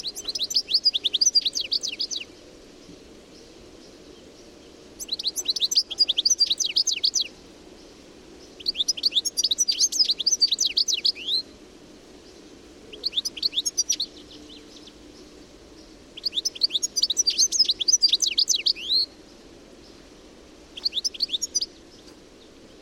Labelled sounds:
European Goldfinch (Carduelis carduelis)
- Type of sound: song
- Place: Le Crotoy, Somme, Picardy, France
- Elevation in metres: 10
- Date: 2013-07-17 08:00